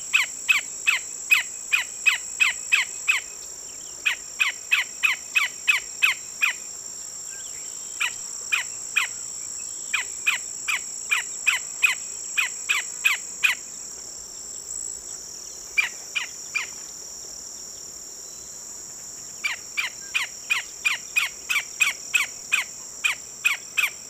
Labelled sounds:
Greater Yellowlegs (Tringa melanoleuca)